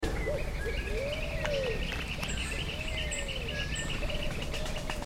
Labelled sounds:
Yellow Tyrannulet (Capsiempis flaveola)
- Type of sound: song
- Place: São Sebastião da Grama, São Paulo, Brazil
- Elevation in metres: 1200
- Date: 2014-08-31 08:00